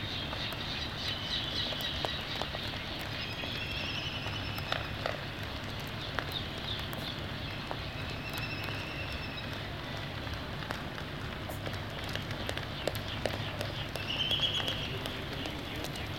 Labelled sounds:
Laysan Albatross (Phoebastria immutabilis)